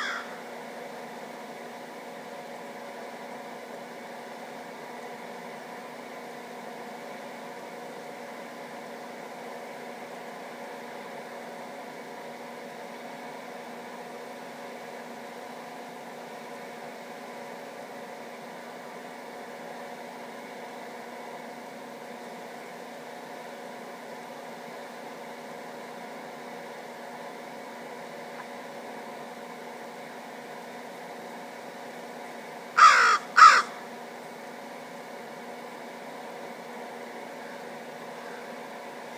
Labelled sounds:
American Crow (Corvus brachyrhynchos)
- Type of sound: call